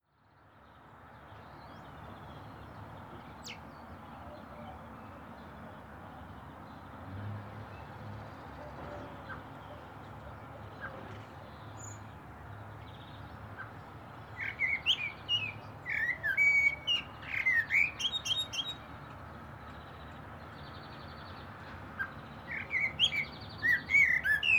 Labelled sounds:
Common Blackbird (Turdus merula)
- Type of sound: song
- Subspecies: merula
- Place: Hochdorf / Enz, Baden-Württemberg, Germany
- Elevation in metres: 360
- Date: 2022-03-16 08:39